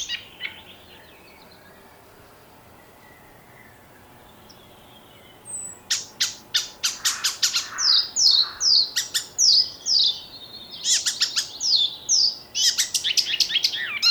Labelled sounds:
Icterine Warbler (Hippolais icterina)
- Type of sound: song